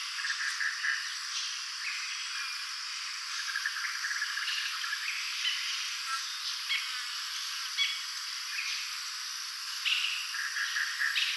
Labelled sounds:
Little Greenbul (Eurillas virens)
- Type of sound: call, song
- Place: Vikongwa camp and general area, Ndundulu, Udzungwa Mts, Tanzania
- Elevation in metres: 1385
- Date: 2018-11-02 09:06